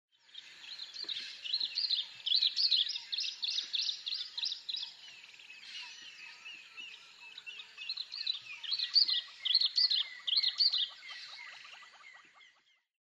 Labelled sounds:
Long-billed Crombec (Sylvietta rufescens)
- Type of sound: song
- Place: Punda Maria area, Kruger National Park, Limpopo, South Africa
- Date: 2013-02-06 17:00